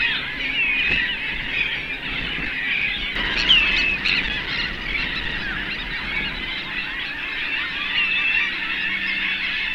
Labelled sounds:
Grey Plover (Pluvialis squatarola)
- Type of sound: call
- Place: Bolivar Flats, TX, United States
- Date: 1999-04-08 07:00
- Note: ID certainty 100%. (Archiv. tape 74 side A track 41 seq. A)